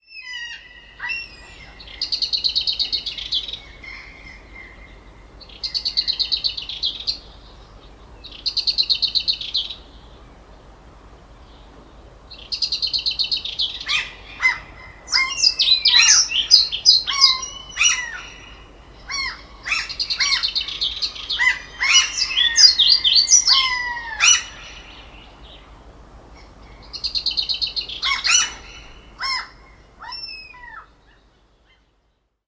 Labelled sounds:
Lesser Whitethroat (Curruca curruca)
- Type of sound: song
- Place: Enonkoski kirkonkylä, Southern Savonia, Finland
- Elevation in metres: 80
- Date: 2017-06-14 05:40